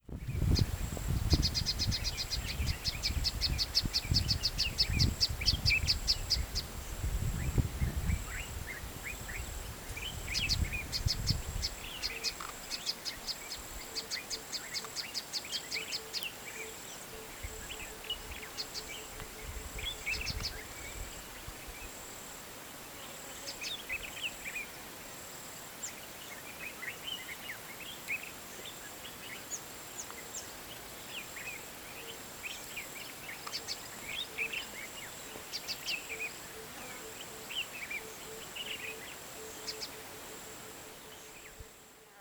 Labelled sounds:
Copper Sunbird (Cinnyris cupreus)
- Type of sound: call
- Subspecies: cupreus
- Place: Mabira Forest Reserve (The Rain Forest Lodge), Buikwe district, Uganda
- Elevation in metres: 1300
- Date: 2013-12-01 15:30
- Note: Calls by at least two birds (probably a pair) while feeding